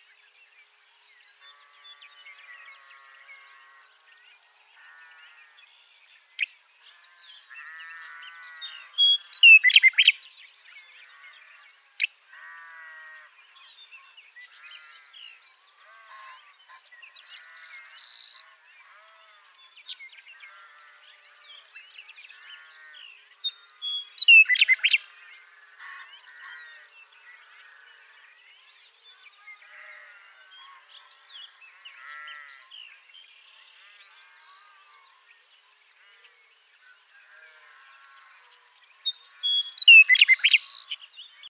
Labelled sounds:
Western Meadowlark (Sturnella neglecta)